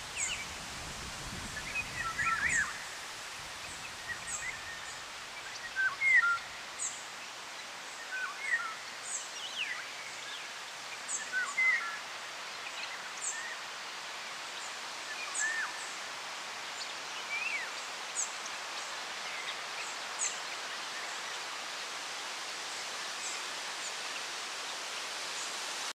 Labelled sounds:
Eurasian Golden Oriole (Oriolus oriolus)
- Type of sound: subsong